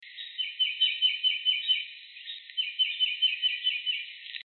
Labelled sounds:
Black-crested Titmouse (Baeolophus atricristatus)
- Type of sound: song
- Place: Monterrey, San Pedro Garza García, Nuevo León, Mexico
- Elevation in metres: 1300
- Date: 2021-06-16 07:32